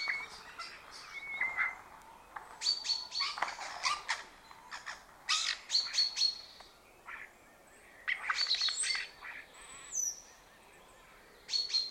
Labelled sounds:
Common Starling (Sturnus vulgaris)
- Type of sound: song